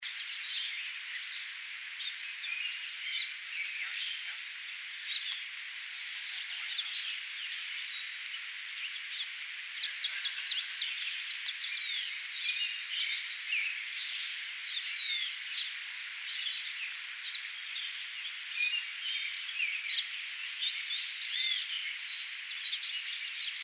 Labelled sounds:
Magnolia Warbler (Setophaga magnolia)
- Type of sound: call
- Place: S of Old Mine Rd X Millbrook Rd, Delaware Water Gap area, Warren Co., NJ, United States
- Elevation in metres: 130
- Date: 2012-05-18 12:00